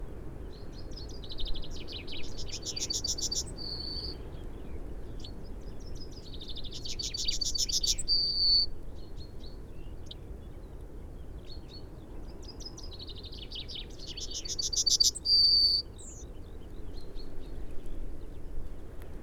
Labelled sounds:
Yellowhammer (Emberiza citrinella)
- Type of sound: call, song
- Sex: male
- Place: Ryedale District (near West Lutton), North Yorkshire, England, United Kingdom
- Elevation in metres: 100
- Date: 2015-03-02 07:32
- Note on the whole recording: Yellowhammer song and call ... not filtered ... parabolic ... windy